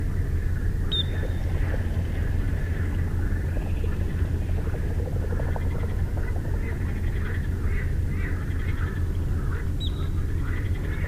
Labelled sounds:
Eurasian Coot (Fulica atra)
- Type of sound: call
- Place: 's-Gravenzande, Westland, Zuid-Holland, Netherlands
- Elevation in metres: 0
- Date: 2021-06-13 22:50